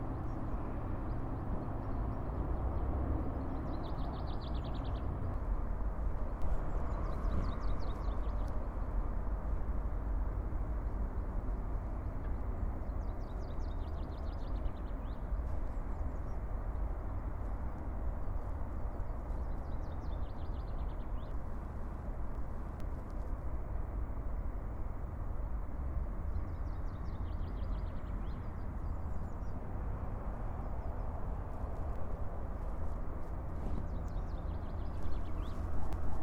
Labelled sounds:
Common Chaffinch (Fringilla coelebs)
- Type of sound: song
- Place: Lapinniemi, Helsinki (near Helsingfors), Helsinki, Uusimaa, Finland
- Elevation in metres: 10
- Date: 2019-04-04 09:00